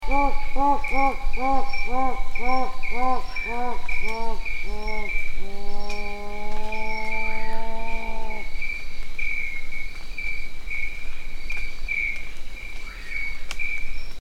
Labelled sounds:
Rufescent Tiger Heron (Tigrisoma lineatum)
- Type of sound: moan cascade
- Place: Reserva Ecológica de Guapi Açu (REGUA), RJ, Brazil
- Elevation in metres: 30
- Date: 2014-10-13 04:51
- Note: From bird in wetland thicket before first light